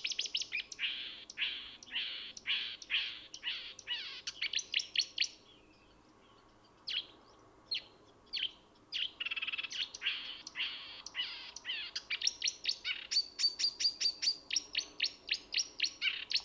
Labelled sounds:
Marsh Warbler (Acrocephalus palustris)
- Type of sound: song